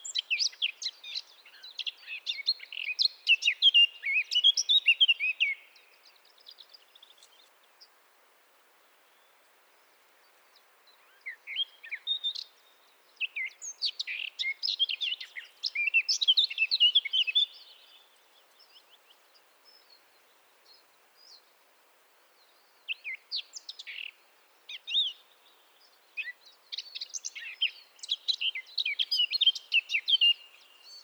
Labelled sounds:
Eurasian Blackcap (Sylvia atricapilla)
- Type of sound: song